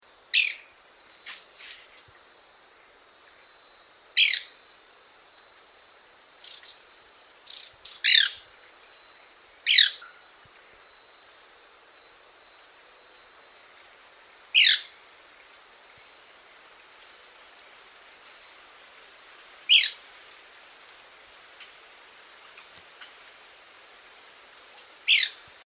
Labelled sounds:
White-bearded Manakin (Manacus manacus)
- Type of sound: call
- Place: Orinoquia Lodge, Orinoco River Edo. Amazonas, Venezuela
- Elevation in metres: 80
- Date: 2009-03-06